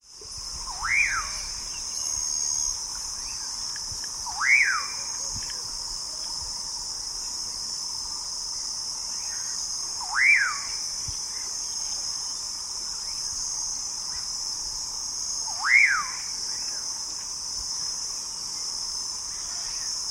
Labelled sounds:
Pauraque (Nyctidromus albicollis)
- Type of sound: song
- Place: Los Llanos, Apure, Venezuela
- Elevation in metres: 90
- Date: 2012-11-19 00:00